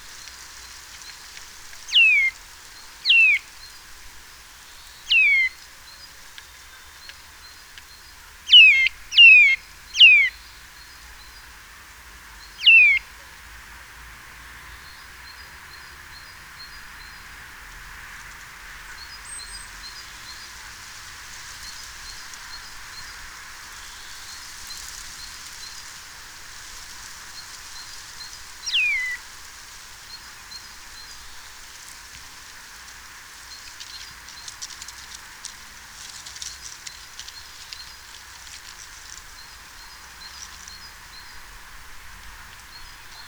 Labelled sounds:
Eurasian Nuthatch (Sitta europaea)
- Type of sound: song